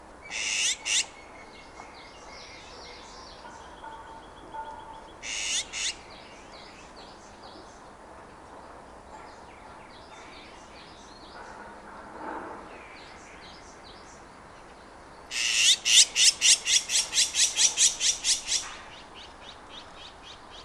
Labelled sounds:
Azure-winged Magpie (Cyanopica cyanus)
- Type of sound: call
- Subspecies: cyanus
- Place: Wolpyeong-dong area, West Daejeon, South Korea
- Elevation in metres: 80
- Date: 2014-04-23 08:00